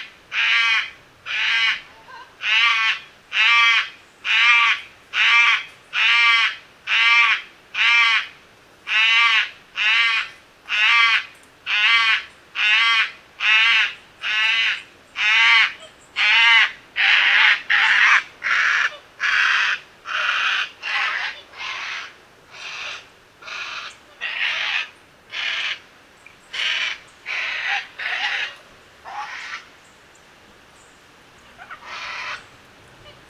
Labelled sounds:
Yellow-tailed Black Cockatoo (Zanda funerea)
- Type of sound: call